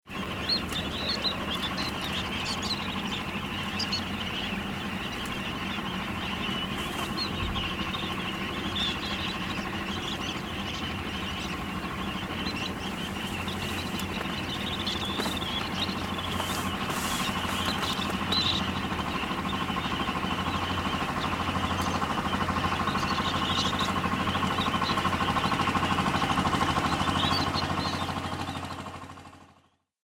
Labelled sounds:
Red-necked Stint (Calidris ruficollis)
- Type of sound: call
- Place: Fangyuan Township, Changhua County, Taiwan Province, Taiwan
- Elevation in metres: 0
- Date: 2015-01-18
- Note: Recording from a large flock of mixed foraging Red-necked Stints and Dunlins. Although I believe the louder calls were majorly give by Red-necked, but is not 100% sure the differentiation between Red-necked and Dunlins